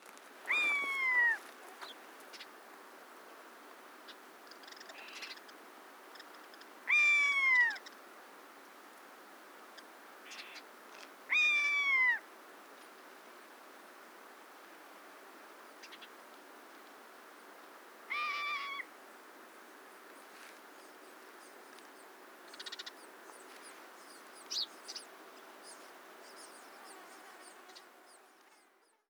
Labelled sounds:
Long-legged Buzzard (Buteo rufinus)
- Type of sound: flight call
- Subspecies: rufinus
- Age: adult
- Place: Qalshengel, Taukum Desert, Kazakhstan
- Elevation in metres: 420
- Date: 2023-06-08 16:30